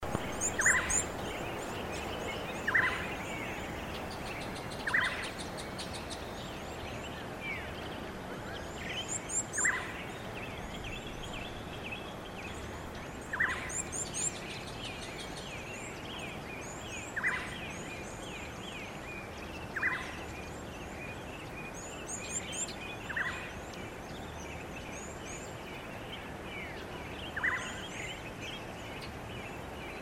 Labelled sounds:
Black-headed Gonolek (Laniarius erythrogaster)
- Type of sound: call, song
- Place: Star Hotel, Juba, South Sudan
- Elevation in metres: 460
- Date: 2013-04-05 07:30